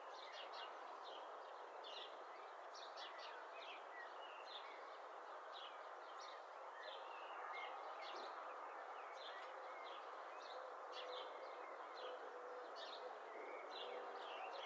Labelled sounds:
Common Blackbird (Turdus merula)
- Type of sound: song